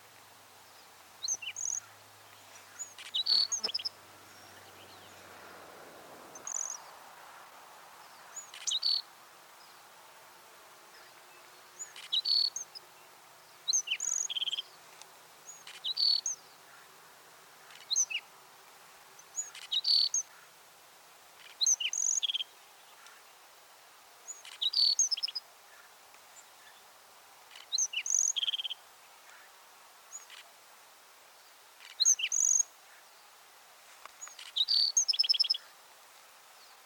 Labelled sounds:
Black-throated Sparrow (Amphispiza bilineata)
- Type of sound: song